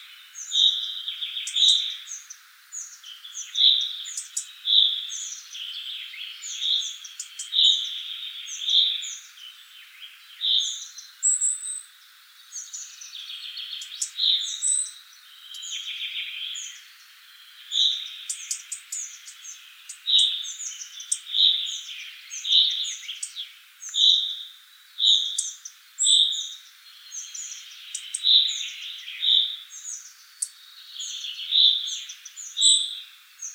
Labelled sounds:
Spotted Flycatcher (Muscicapa striata)